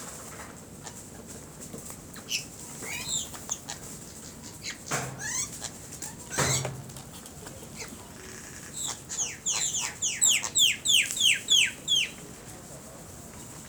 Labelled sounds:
Common Myna (Acridotheres tristis)
- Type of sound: song